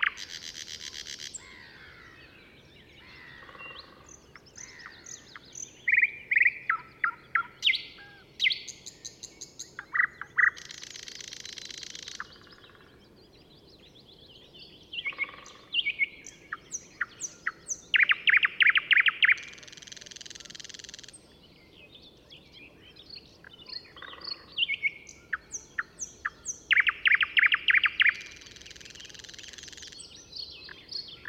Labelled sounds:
Thrush Nightingale (Luscinia luscinia)
- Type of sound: song